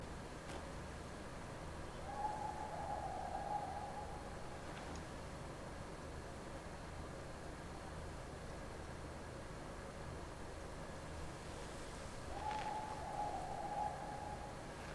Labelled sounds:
Desert Owl (Strix hadorami)
- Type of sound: song
- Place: Petra, Jordan
- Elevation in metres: 1000
- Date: 2010-03-24